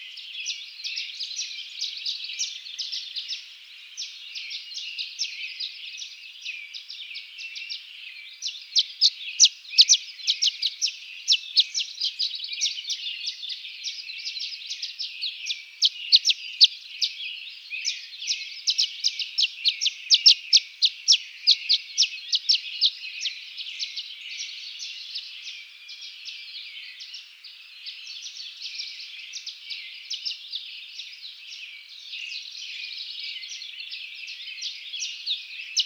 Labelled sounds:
Violet-green Swallow (Tachycineta thalassina)
- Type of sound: flight call